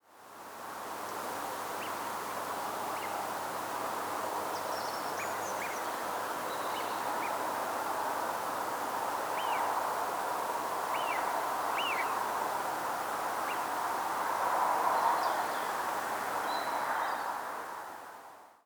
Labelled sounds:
Eurasian Wigeon (Mareca penelope)
- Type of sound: nocturnal flight call
- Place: Tartu, Tartu City, Tartu maakond, Estonia
- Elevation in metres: 70
- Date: 2024-04-08 23:00